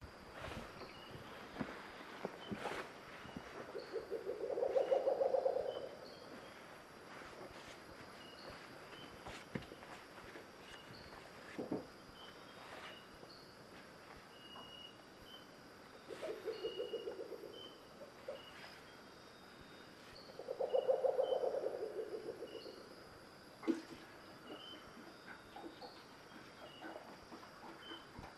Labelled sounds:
Band-bellied Owl (Pulsatrix melanota)
- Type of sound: song
- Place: Rio Bigal Reserve, Orellana, Ecuador
- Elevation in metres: 950
- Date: 2014-11-30 20:00